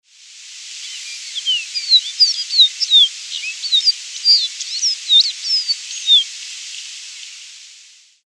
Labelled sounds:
Rufous-rumped Seedeater (Sporophila hypochroma)
- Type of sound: song
- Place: San Javier, Santa Fe, Argentina
- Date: 2006-12-16